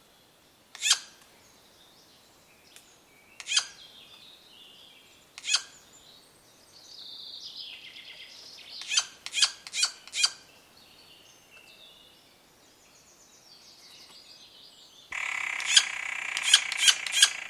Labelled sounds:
Spotted Nutcracker (Nucifraga caryocatactes)
- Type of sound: call